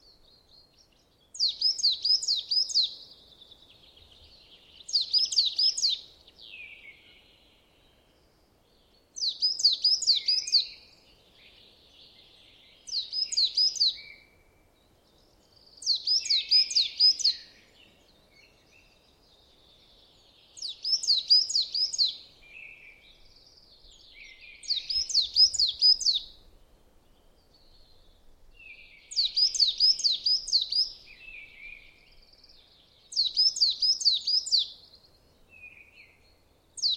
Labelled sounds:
Coal Tit (Periparus ater)
- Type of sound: song